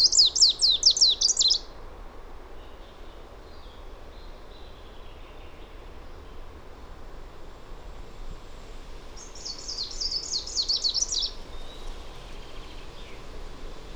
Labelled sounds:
Greenish Warbler (Phylloscopus trochiloides)
- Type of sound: song